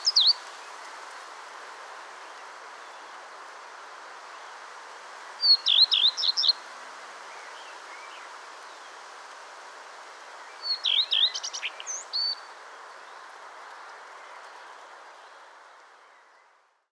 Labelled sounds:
Common Redstart (Phoenicurus phoenicurus)